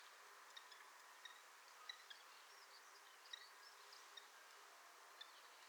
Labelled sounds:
Common Kestrel (Falco tinnunculus)
- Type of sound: flight call, short calls
- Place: Le Reposoir, Haute-Savoie, Auvergne-Rhône-Alpes, France
- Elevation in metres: 1800
- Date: 2020-06-12 06:30